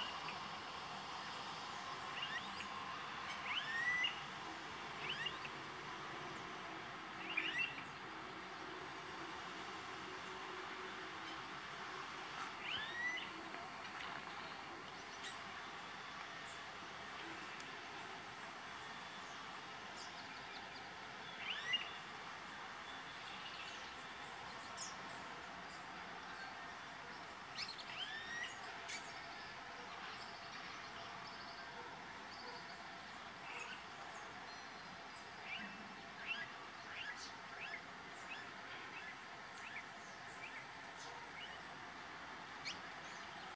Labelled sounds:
Smooth-billed Ani (Crotophaga ani)
- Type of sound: song